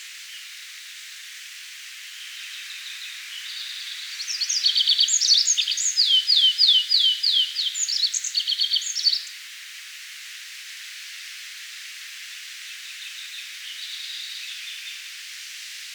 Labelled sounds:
Olive-backed Pipit (Anthus hodgsoni)
- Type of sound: song